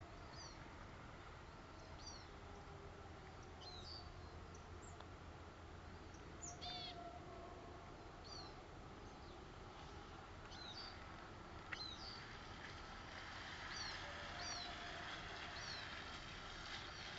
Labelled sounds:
Eurasian Siskin (Spinus spinus)
- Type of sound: call
- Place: Zvenigovsky District, Mari El Republic, Russian Federation
- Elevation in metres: 80
- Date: 2013-08-13 09:00